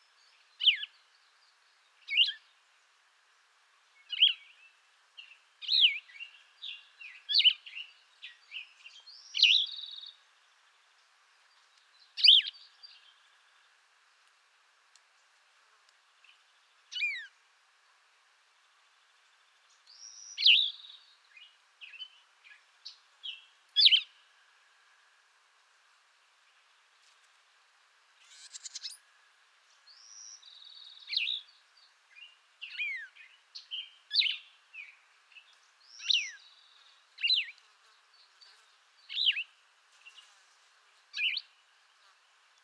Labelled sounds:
Plumbeous Vireo (Vireo plumbeus)